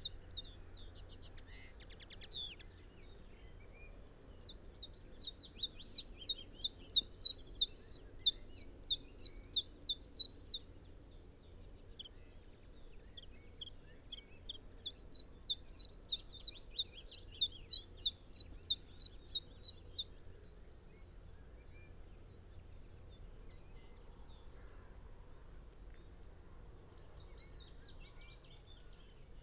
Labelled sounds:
Common Chiffchaff (Phylloscopus collybita)
- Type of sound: song